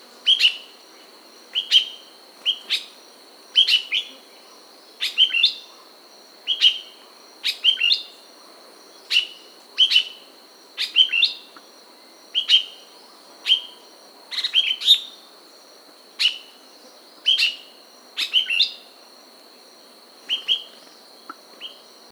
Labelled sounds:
Ashy Bulbul (Hemixos flavala)
- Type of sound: call